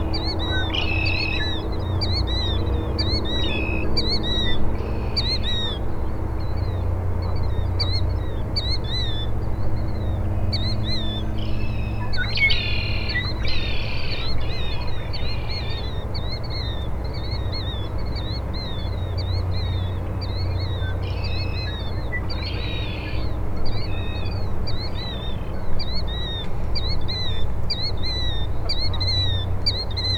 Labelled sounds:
Killdeer (Charadrius vociferus)
- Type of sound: alarm call, flight call
- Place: Walden Ponds, Boulder County, Colorado, United States
- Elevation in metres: 1600
- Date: 2013-04-05 10:02
- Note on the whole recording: Birds circling around me at range of 30-50m in boardwalk/wetlands area